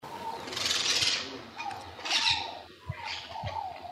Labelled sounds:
Yellow-chevroned Parakeet (Brotogeris chiriri)
- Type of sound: call
- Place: Patrocínio, Minas Gerais State, Brazil
- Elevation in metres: 950
- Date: 2021-05-27 13:00